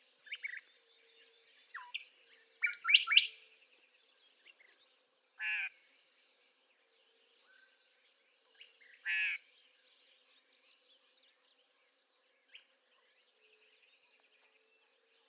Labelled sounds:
Sinaloa Wren (Thryophilus sinaloa)
- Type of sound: song